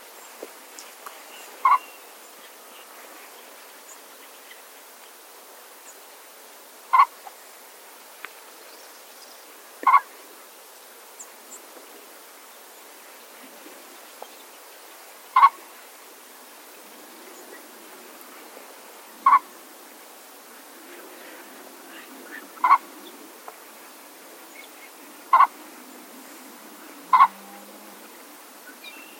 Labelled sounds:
Common Pheasant (Phasianus colchicus)
- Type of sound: call
- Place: Gloyd Seeps, Grant County, Washington, United States
- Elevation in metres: 360
- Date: 2018-09-18 18:30
- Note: Bird in open Sage/Scrub habitat